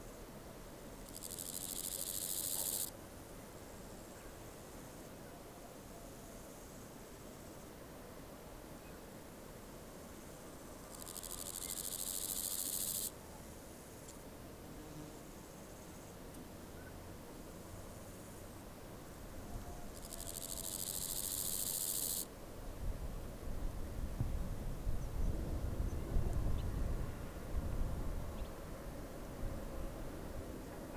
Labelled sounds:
Omocestus raymondi
- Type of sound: calling song, courtship song
- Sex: male
- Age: adult
- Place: Slope N. Vicdessos, France
- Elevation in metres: 800
- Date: 1993-08-15
- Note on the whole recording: m+v, 21.9°C, setting:10.0, social: mf